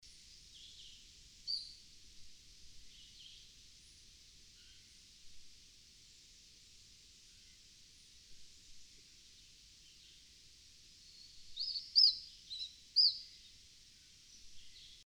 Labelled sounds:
Rough-legged Tyrannulet (Phyllomyias burmeisteri)
- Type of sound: call
- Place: Tijuca National Park, Rio de Janeiro, RJ, Brazil
- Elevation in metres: 600
- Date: 2019-11-15 08:41